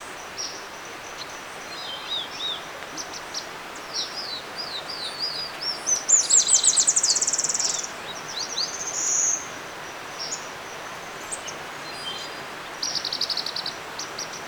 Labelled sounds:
Rufous-rumped Antwren (Euchrepomis callinota)
- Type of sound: song
- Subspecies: callinota
- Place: Reserva Natural río Ñambí, Vereda el Barro, Altaquer, Barbacoas, Nariño., Colombia
- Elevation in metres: 1300
- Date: 2014-01-28 07:19
- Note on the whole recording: Second part of NAMBI _1494. In Mixed flock. Distance: 20 m to mic. ID accurancy: 90%. Habitat: Canopy of low montane rain forest. Code: NAMBI _1495. TASCAM DR 100 MKII with Sennheiser ME 66